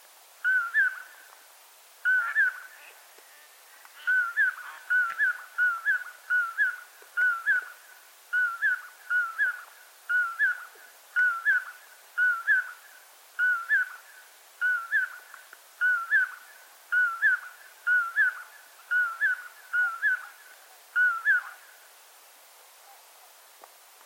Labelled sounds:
Common Poorwill (Phalaenoptilus nuttallii)
- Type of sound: song